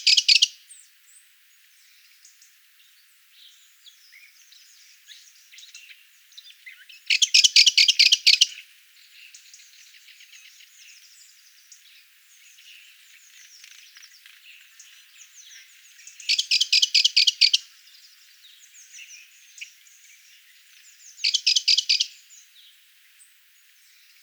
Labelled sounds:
Sardinian Warbler (Curruca melanocephala)
- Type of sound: call